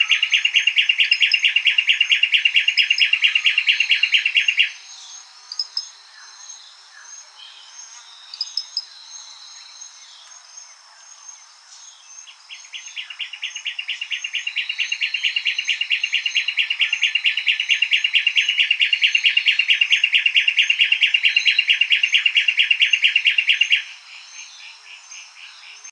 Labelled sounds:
Bangwa Forest Warbler (Bradypterus bangwaensis)
- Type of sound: song